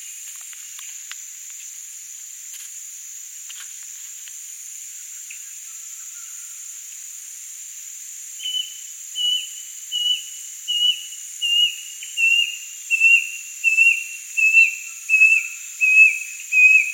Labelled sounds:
Brush Cuckoo (Cacomantis variolosus)
- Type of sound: song